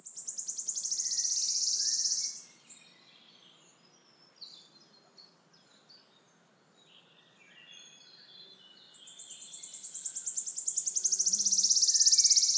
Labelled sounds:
Wood Warbler (Phylloscopus sibilatrix)
- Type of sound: song
- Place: Oder-Spree (near Storkow (Mark)), Brandenburg, Germany
- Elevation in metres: 50
- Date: 2022-05-25 06:07